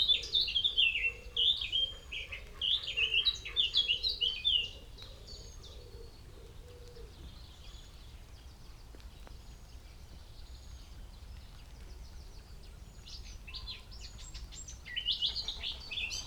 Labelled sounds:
Eurasian Blackcap (Sylvia atricapilla)
- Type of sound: song